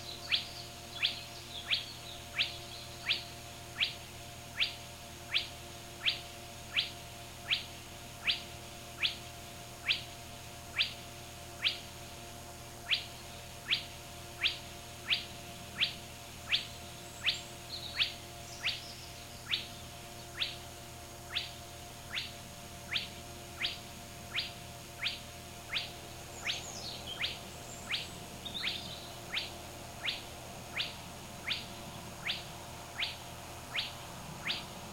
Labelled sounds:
Spotted Crake (Porzana porzana)
- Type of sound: song